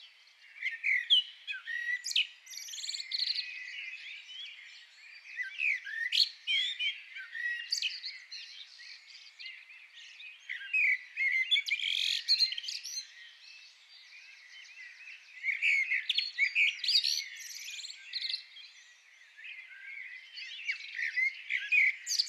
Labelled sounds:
Common Blackbird (Turdus merula)